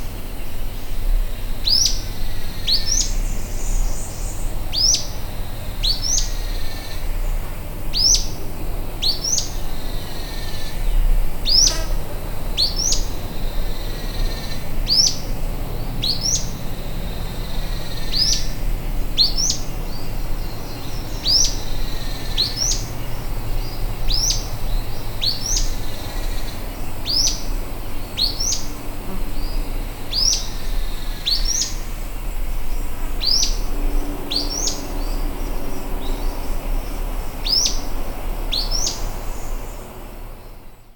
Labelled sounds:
Grey-bellied Spinetail (Synallaxis cinerascens)
- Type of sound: song